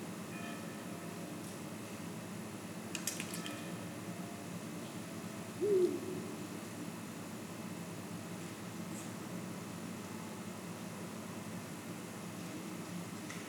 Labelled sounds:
Eurasian Eagle-Owl (Bubo bubo)
- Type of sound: song